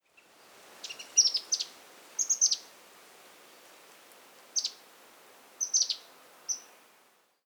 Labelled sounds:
Reunion Olive White-eye (Zosterops olivaceus)
- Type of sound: call
- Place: Bébour, Saint-Benoît, France
- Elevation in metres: 1300
- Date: 2017-10-09 13:10
- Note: High-pass filtered (1000, Hz, 6dB)